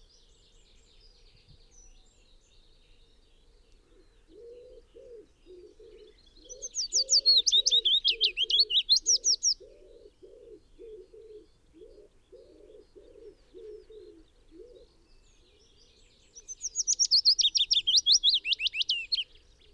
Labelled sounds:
Willow Warbler (Phylloscopus trochilus)
- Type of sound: song